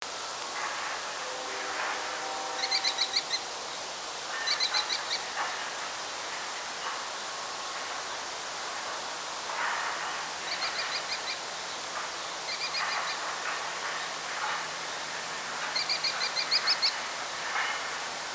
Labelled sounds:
American Kestrel (Falco sparverius)
- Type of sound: call, drumming
- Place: Smith Bybee Wetlands, North Portland, Multnomah County, Oregon, United States
- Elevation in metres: 0
- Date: 2019-12-05 12:46